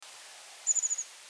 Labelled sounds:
American Bushtit (Psaltriparus minimus)